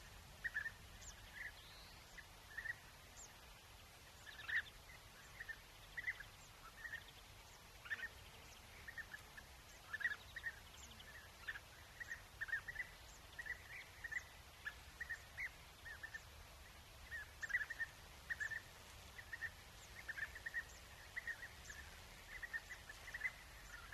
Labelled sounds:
European Bee-eater (Merops apiaster)